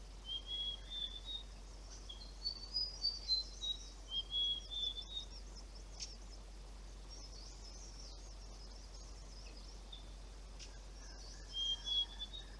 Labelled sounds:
Large Niltava (Niltava grandis)
- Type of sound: song